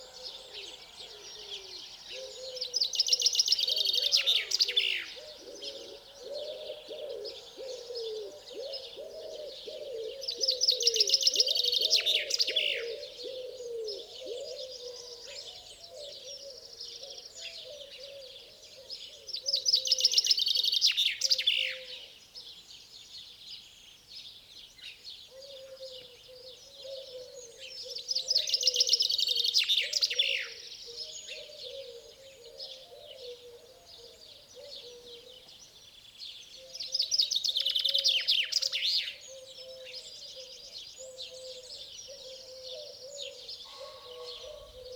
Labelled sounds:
Common Chaffinch (Fringilla coelebs)
- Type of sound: song
- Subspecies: coelebs
- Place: Ryedale District, (near Helperthorpe), North Yorkshire, England, United Kingdom
- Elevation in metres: 80
- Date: 2020-04-25 06:02